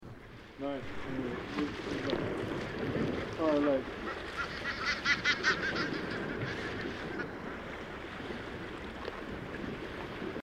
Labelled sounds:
Brown Booby (Sula leucogaster)
- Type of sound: call
- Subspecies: plotus
- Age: adult
- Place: Duba, Tabuk Province, Saudi Arabia
- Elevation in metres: 10
- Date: 2020-10-27 16:00